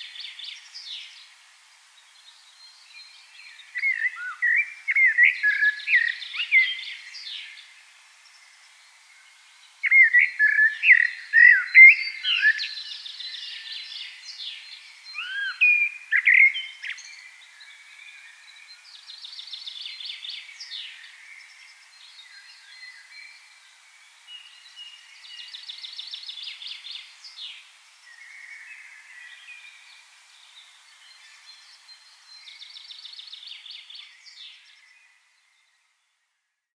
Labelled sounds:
Common Blackbird (Turdus merula)
- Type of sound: song